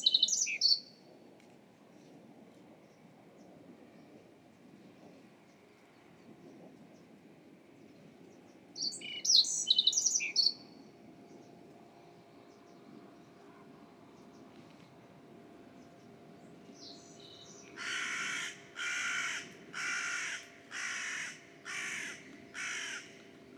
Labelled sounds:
Black-faced Bunting (Emberiza spodocephala)
- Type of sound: song